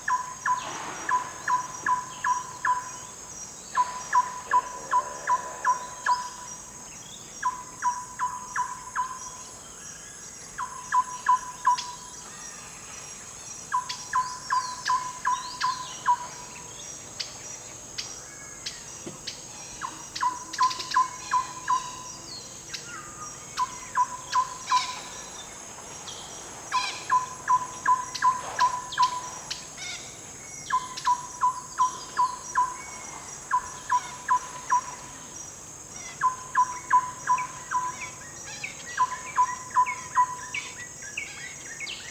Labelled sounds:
Bold-striped Tit-Babbler (Mixornis bornensis)
- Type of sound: song